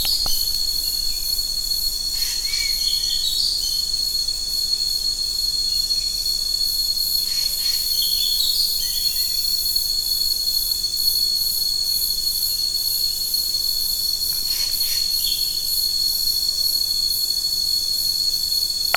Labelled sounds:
Balicassiao (Dicrurus balicassius)
- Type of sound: call
- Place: Sibaliw Research Station Panay, Philippines
- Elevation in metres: 800
- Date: 2017-03-23 06:00